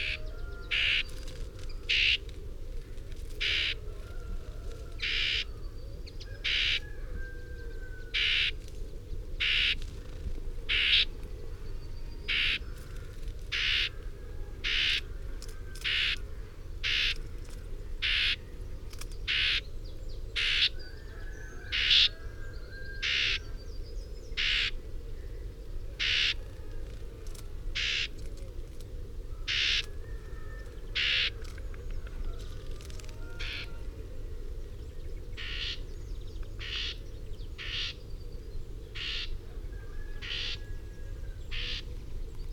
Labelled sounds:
Common Whitethroat (Curruca communis)
- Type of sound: call